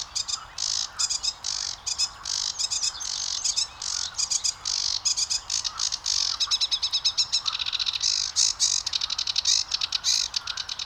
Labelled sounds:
Sedge Warbler (Acrocephalus schoenobaenus)
- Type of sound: song